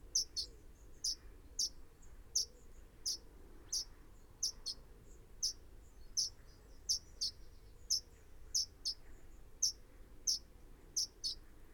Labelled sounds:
Yellowhammer (Emberiza citrinella)
- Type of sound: call